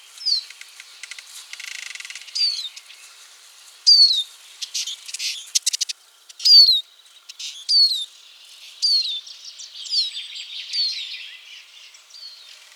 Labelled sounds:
Eurasian Siskin (Spinus spinus)
- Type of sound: flight call
- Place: Włodawa (near Żłobek), włodawski, lubelskie, Poland
- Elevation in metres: 160
- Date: 2019-03-21 09:00